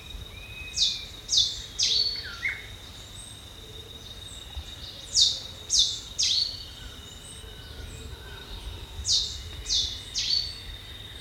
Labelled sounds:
Santa Marta Brushfinch (Atlapetes melanocephalus)